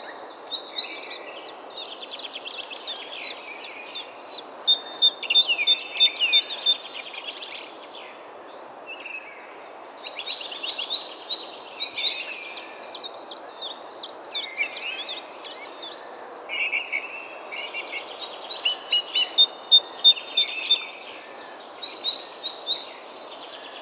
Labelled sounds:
Great Tit (Parus major)
- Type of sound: song